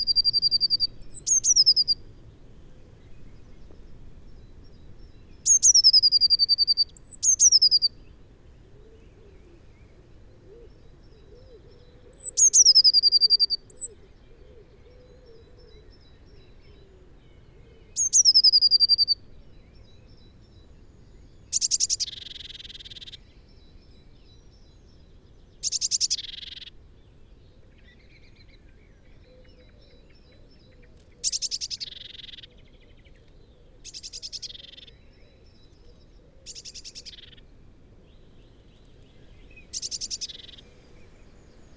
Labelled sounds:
Eurasian Blue Tit (Cyanistes caeruleus)
- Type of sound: song
- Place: Ryedale District (near Helperthorpe), North Yorkshire, England, United Kingdom
- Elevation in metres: 80
- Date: 2015-05-06 05:05